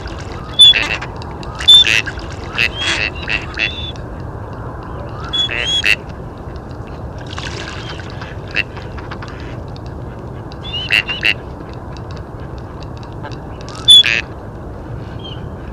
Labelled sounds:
Gadwall (Mareca strepera)
- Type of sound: call
- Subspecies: strepera
- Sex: female, male
- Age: adult
- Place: Oudewater, Lopik, Utrecht, Netherlands
- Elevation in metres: 0
- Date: 2021-01-15 10:30
- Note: Courtship-calls with three males and one female